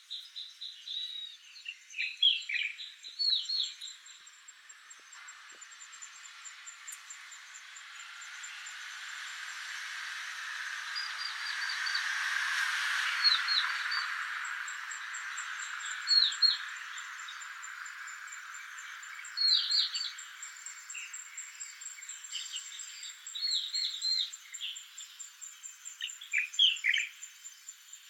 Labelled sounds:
Yellow-bellied Prinia (Prinia flaviventris)